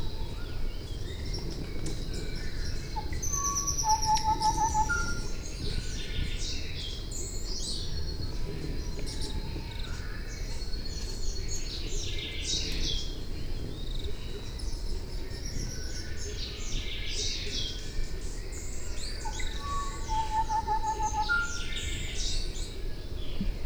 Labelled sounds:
Rufous-and-white Wren (Thryophilus rufalbus)
- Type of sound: song